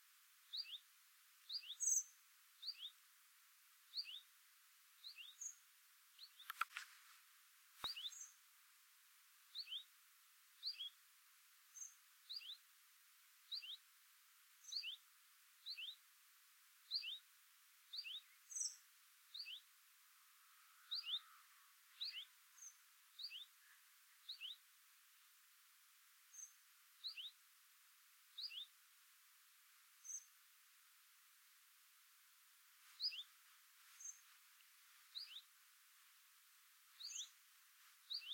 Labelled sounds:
Common Chiffchaff (Phylloscopus collybita)
- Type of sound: call